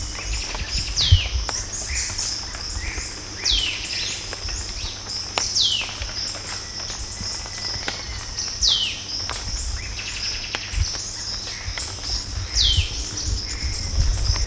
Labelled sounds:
White-winged Shrike-Tanager (Lanio versicolor)
- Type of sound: call
- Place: Cocha Cashu Biological Station, Manu National Park, Peru
- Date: 2001-09-08
- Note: series of strident call-notes. Habitat: Evergreen lowland forest, Flood plain forest. Ref: CC6B505